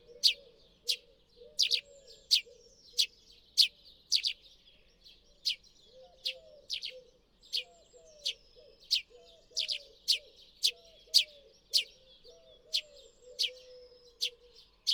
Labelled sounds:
Eurasian Tree Sparrow (Passer montanus)
- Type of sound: call